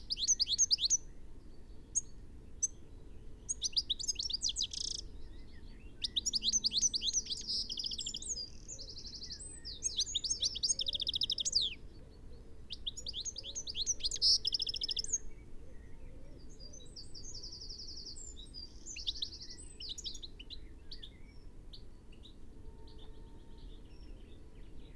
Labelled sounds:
European Goldfinch (Carduelis carduelis)
- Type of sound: flight call, song
- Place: Ryedale District (near Helperthorpe), North Yorkshire, England, United Kingdom
- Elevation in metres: 90
- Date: 2016-05-11 06:46
- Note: Goldfinch song ... not filtered ... parabolic ... background noise